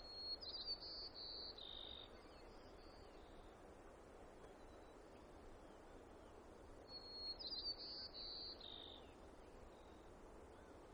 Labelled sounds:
White-crowned Sparrow (Zonotrichia leucophrys)
- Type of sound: song